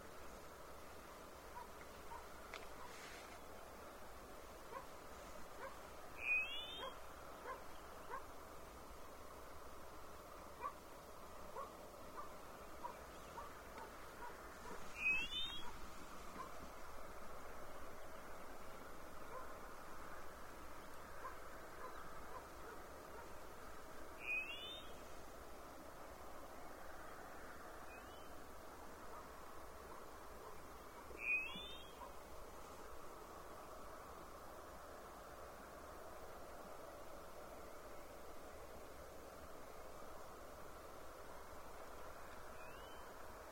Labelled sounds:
Dupont's Lark (Chersophilus duponti)
- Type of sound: call